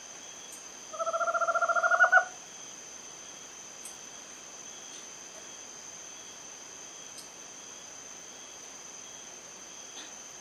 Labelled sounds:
Tropical Screech Owl (Megascops choliba)
- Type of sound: song